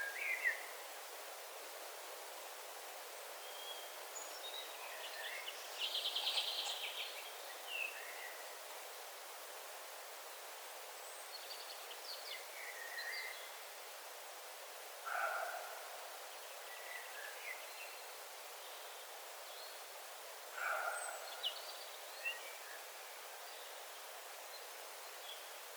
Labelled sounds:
European Robin (Erithacus rubecula)
- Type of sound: song